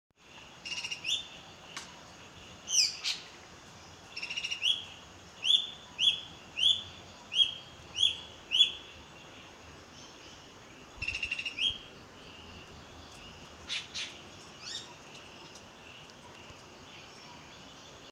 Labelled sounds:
White-bellied Drongo (Dicrurus caerulescens)
- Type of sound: call, song
- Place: Bardez (near Penha de França), North Goa, Goa, India
- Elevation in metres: 40
- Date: 2018-06-22 19:00